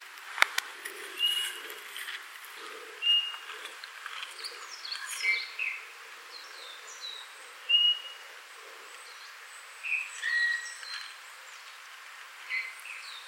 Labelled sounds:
Eurasian Bullfinch (Pyrrhula pyrrhula)
- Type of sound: call
- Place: Gänsbrunnen, Thal, Solothurn, Switzerland
- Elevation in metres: 1200
- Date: 2015-07-19 11:01